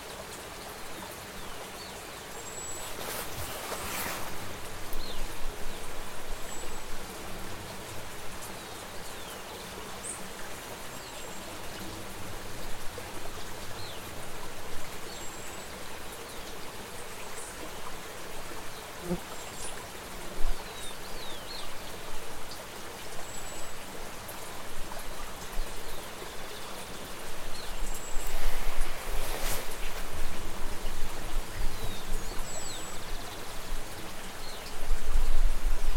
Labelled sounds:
Barred Fruiteater (Pipreola arcuata)
- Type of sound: song